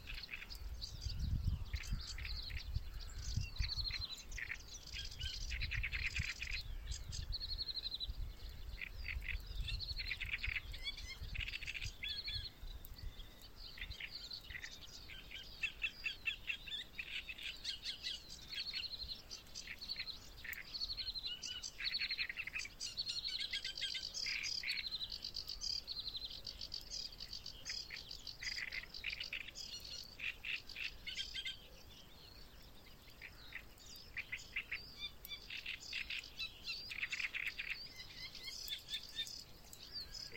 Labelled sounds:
Great Reed Warbler (Acrocephalus arundinaceus)